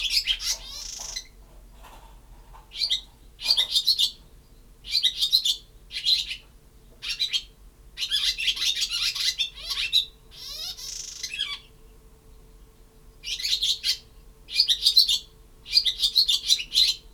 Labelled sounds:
Barn Swallow (Hirundo rustica)
- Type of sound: call